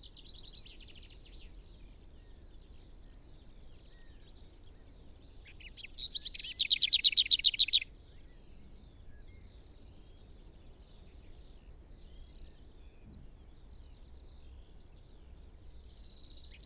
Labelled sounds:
Lesser Whitethroat (Curruca curruca)
- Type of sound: song